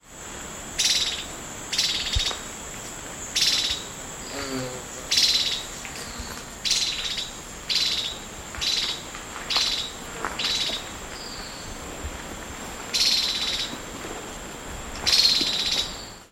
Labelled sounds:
Ferruginous-backed Antbird (Myrmoderus ferrugineus)
- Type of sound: call
- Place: Rio Grande forest reserve, Bolívar, Venezuela
- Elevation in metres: 160
- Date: 2011-12-10 00:00